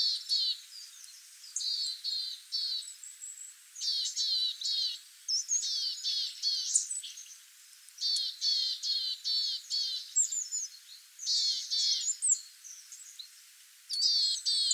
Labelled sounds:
Willow Tit (Poecile montanus)
- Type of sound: call